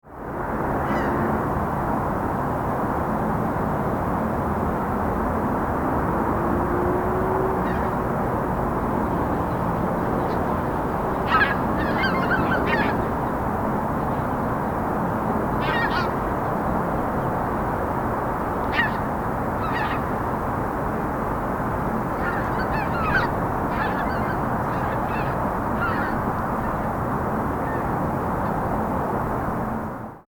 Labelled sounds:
Greater White-fronted Goose (Anser albifrons)
- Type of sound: nocturnal flight call
- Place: Helsinki, Helsinki, Uusimaa, Finland
- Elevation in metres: 40
- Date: 2019-10-24 21:30